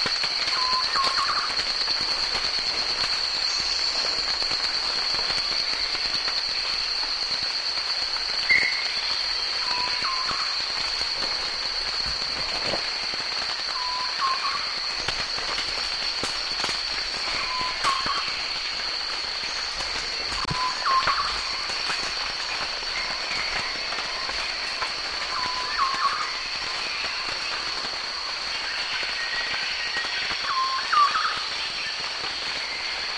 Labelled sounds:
Green Broadbill (Calyptomena viridis)
- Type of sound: song